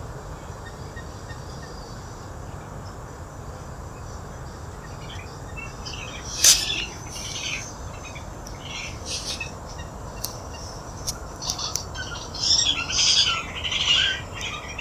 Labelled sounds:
Black Crake (Zapornia flavirostra)